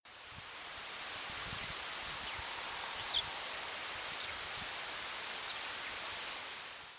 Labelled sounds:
Red-throated Pipit (Anthus cervinus)
- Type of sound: flight call
- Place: Akaki area, Oromia, Ethiopia
- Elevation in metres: 2100
- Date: 2014-03-29 10:00